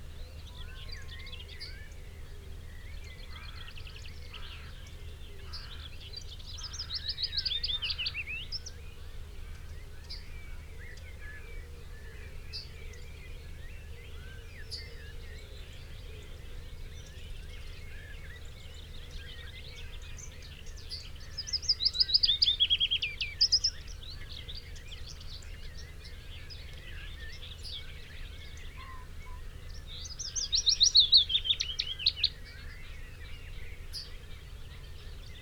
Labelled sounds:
Willow Warbler (Phylloscopus trochilus)
- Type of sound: song